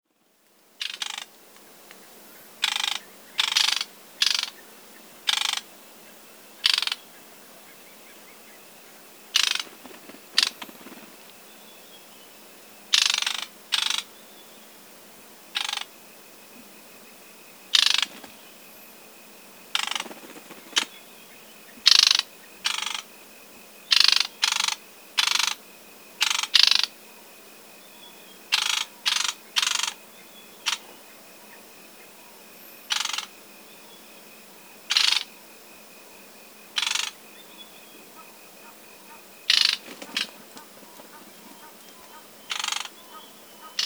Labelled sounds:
White-browed Robin-Chat (Cossypha heuglini)
- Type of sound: alarm call, call
- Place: Mjejane Private Game Reserve, Hectorspruit, Mpumalanga, South Africa
- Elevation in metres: 220
- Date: 2016-06-19 18:30
- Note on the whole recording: Already too dark to identify the shapes moving around in the thickets - but presumed to be this species which was seen in the immediate area throughout the day. This is the so-called "ratchet call" used in alarm, and just before going to roost